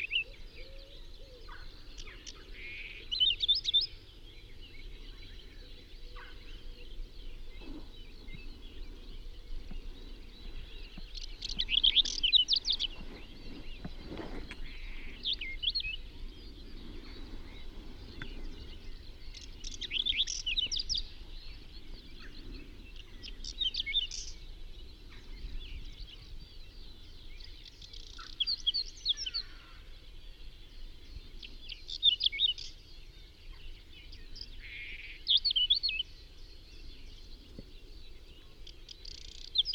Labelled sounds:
Whinchat (Saxicola rubetra)
- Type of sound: song